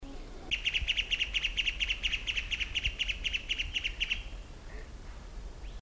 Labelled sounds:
White-collared Foliage-gleaner (Anabazenops fuscus)
- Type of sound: song
- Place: Parque Nacional Itatiaia (Hotel Simon), Rio de Janeiro, Brazil
- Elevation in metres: 1080
- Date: 2004-02-23